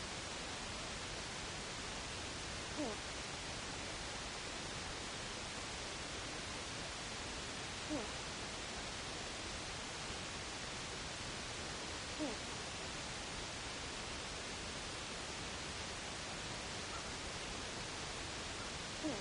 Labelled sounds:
Spruce Grouse (Canachites canadensis)